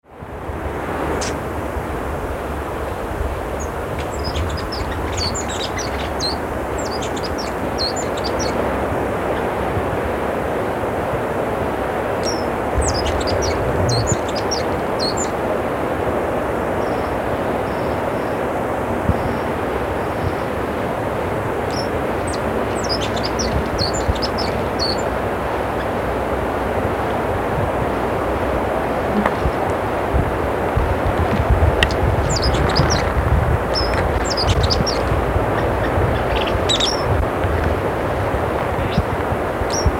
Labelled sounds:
Blue-headed Sapphire (Chrysuronia grayi)
- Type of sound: song
- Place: Imbabura: near Salinas, Ecuador
- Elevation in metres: 1580
- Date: 2001-06-12 13:00